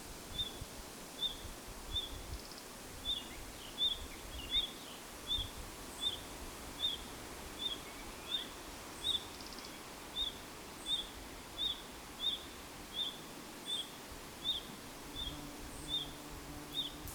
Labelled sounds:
Red-breasted Flycatcher (Ficedula parva)
- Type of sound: alarm call